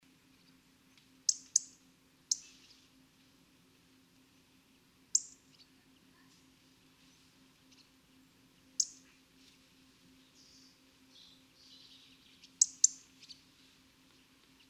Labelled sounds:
European Robin (Erithacus rubecula)
- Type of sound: call, song
- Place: Estany d'Ivars-Vilasana, El Pla d'Urgell, Catalunya, Spain
- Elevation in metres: 240
- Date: 2019-10-26 10:30